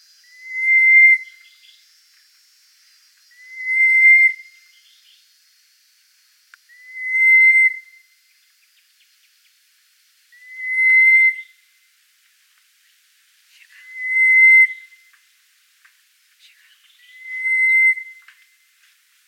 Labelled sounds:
Hook-billed Vanga (Vanga curvirostris)
- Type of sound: call